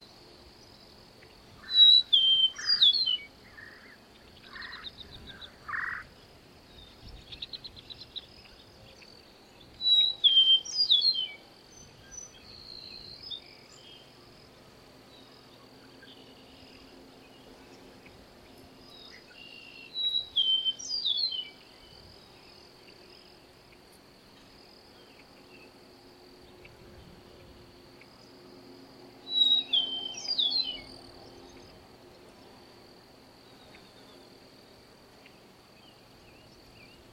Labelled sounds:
Eastern Meadowlark (Sturnella magna)
- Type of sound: song
- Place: Chattahoochee National Forest (near Blairsville), Union County, Georgia, United States
- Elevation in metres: 600
- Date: 2014-05-19 19:00
- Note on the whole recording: Pastureland. Several birds were singing. Recording has been reduced in volume slightly